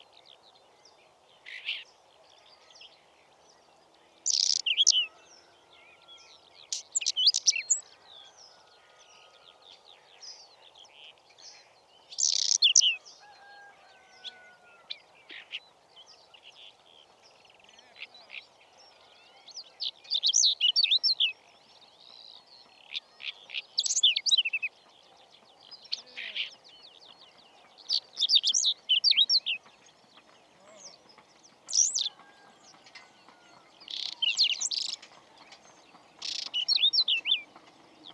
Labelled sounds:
Whinchat (Saxicola rubetra)
- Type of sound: song